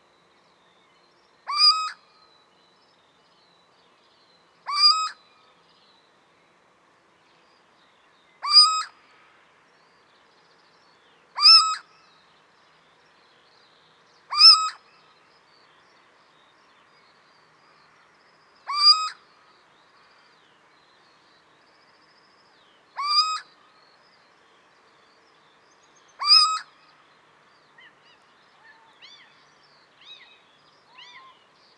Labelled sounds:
Little Owl (Athene noctua)